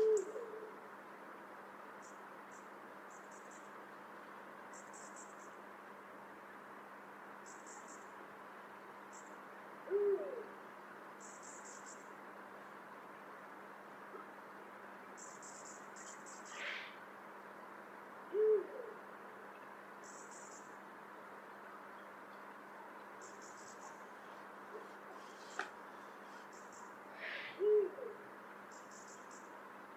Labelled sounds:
Eurasian Eagle-Owl (Bubo bubo)